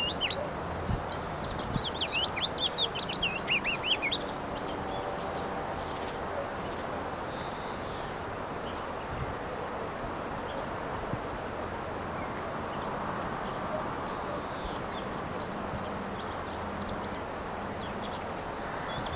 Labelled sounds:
Willow Warbler (Phylloscopus trochilus)
- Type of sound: song